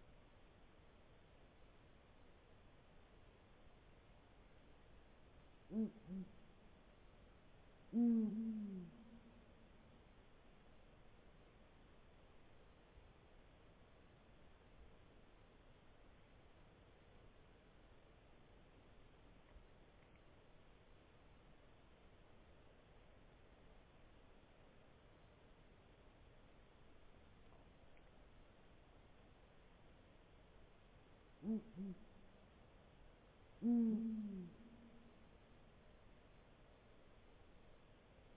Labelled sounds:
Blakiston's Fish Owl (Bubo blakistoni)
- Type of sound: duet